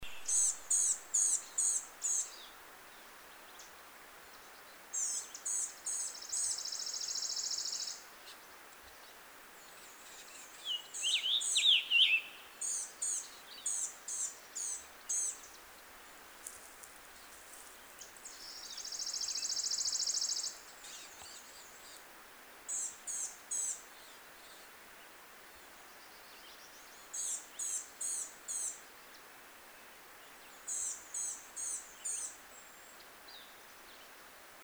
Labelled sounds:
Blue-grey Gnatcatcher (Polioptila caerulea)
- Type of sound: call
- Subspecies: caerulea
- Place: pull-off along Cherohala Skyway, Cherokee National Forest, Tennessee, United States
- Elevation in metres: 488
- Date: 2011-04-17 9:10
- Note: High pitched calls are from the gnatcatcher. Two other species are quite dominant in this recording: Worm-eating Warbler (with its 'trilling' song at e.g. 0:06) and Scarlet Tanager (also singing at e.g. 0:10)